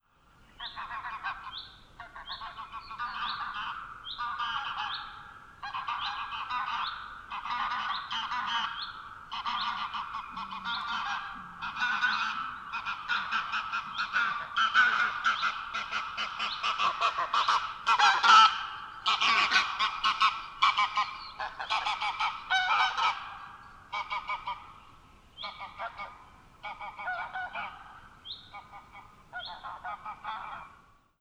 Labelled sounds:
Greylag Goose (Anser anser)
- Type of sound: flight call
- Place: Skärjavan, Rönnholm, Nordmaling Municipality, Västerbottens län, Sweden
- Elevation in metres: 10
- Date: 2021-04-24 21:00